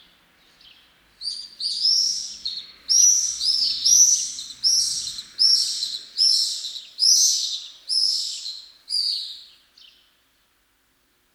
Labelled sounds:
Pallid Swift (Apus pallidus)
- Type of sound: call
- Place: Coria del Río, Sevilla, Andalucía, Spain
- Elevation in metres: 0
- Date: 2018-06-16 08:00
- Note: Bird in the nest